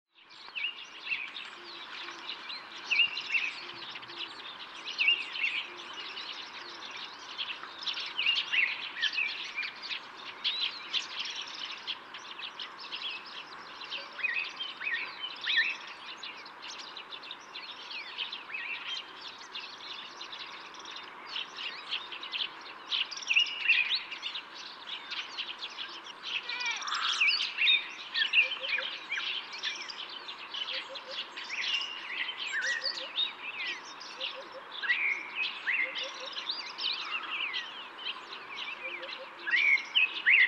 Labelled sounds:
Tibetan Blackbird (Turdus maximus)
- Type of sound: song
- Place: Monastery south of Lhasa, China
- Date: 2019-07-24 08:30